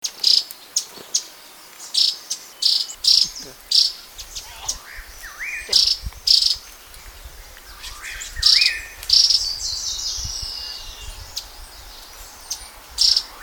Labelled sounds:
Rufous-winged Fulvetta (Schoeniparus castaneceps)
- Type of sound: call
- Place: Ang Ka Summit Trail, Doi Inthanon National Park, Thailand
- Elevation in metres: 2500
- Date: 2024-02-11 09:00